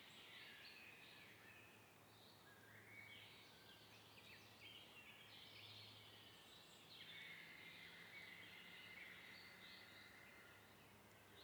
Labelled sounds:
Common Blackbird (Turdus merula)